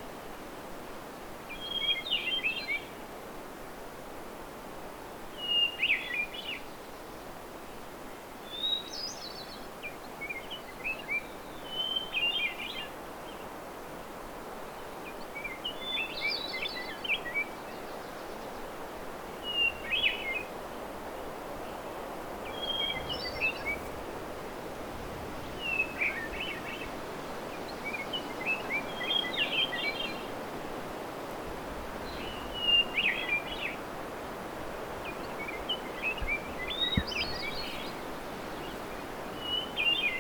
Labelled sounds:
Hermit Thrush (Catharus guttatus)
- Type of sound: song